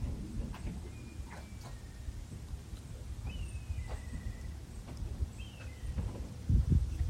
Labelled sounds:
Black Kite (Milvus migrans)
- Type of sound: song
- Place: Hangzhou, Zhejiang, China
- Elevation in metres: 100
- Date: 2020-08-06 12:00